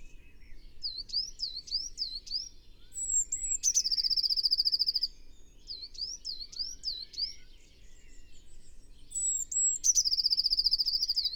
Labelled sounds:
Coal Tit (Periparus ater)
- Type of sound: song